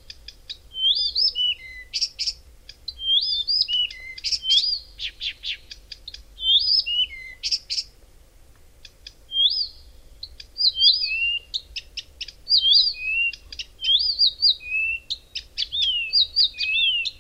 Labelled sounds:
Blyth's Reed Warbler (Acrocephalus dumetorum)